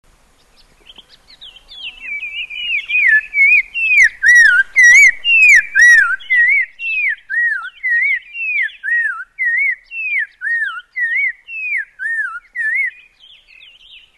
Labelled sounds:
Black-crowned Tchagra (Tchagra senegalus)
- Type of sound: song
- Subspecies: armenus
- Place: Rwakobo Lodge, Uganda
- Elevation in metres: 1325
- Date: 2015-09-11 09:34